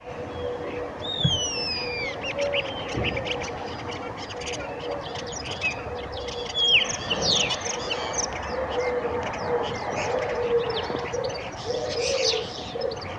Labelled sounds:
Common Starling (Sturnus vulgaris)
- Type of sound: call, song, subsong
- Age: adult
- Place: Legnaro, Provincia di Padova, Veneto, Italy
- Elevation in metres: 10
- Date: 2023-02-22 07:30